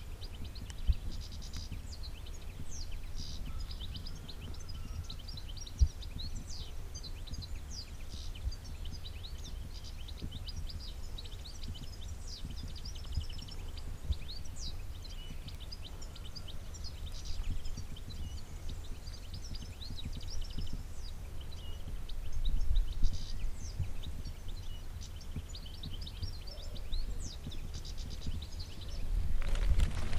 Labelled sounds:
European Goldfinch (Carduelis carduelis)